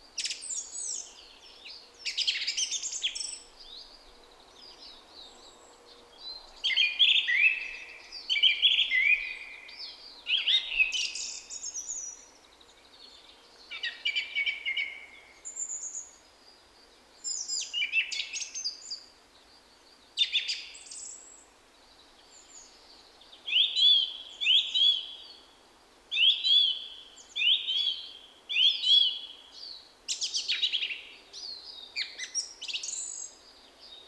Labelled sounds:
Song Thrush (Turdus philomelos)
- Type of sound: song